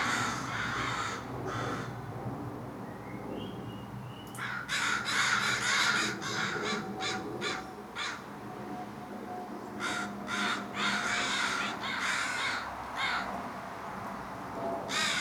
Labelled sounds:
American Crow (Corvus brachyrhynchos)
- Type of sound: call